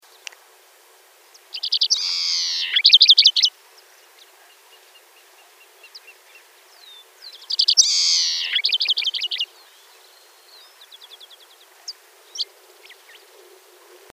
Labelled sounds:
Puna Pipit (Anthus brevirostris)
- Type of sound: song
- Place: Ondores, Junin, Peru
- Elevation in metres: 4100
- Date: 2009-11-19 10:00
- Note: song in flight display